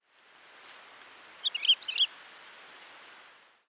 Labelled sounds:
Woodlark (Lullula arborea)
- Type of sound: flight call
- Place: Suurepsi, Hiiumaa vald, Hiiu County, Estonia
- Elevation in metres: 50
- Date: 2022-05-01 19:30